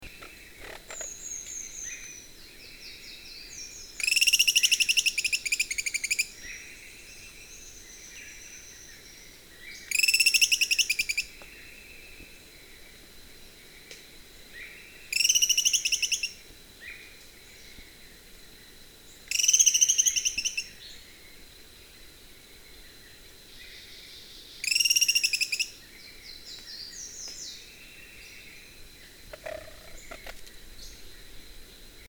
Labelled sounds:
Drab-breasted Bamboo Tyrant (Hemitriccus diops)
- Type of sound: song
- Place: Boa Nova, Bahia, Brazil
- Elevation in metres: 1000
- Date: 2020-07-15 08:00